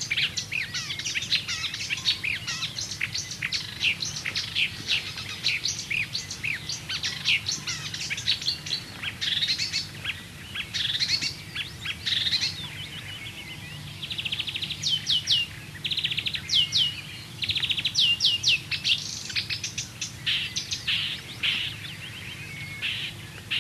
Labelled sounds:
Marsh Warbler (Acrocephalus palustris)
- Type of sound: song